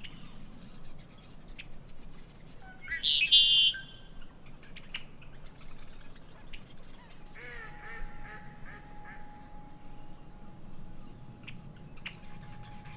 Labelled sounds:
Red-winged Blackbird (Agelaius phoeniceus)